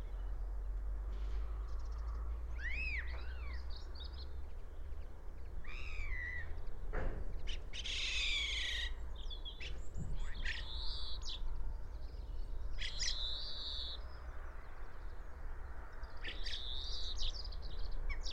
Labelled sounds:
Common Starling (Sturnus vulgaris)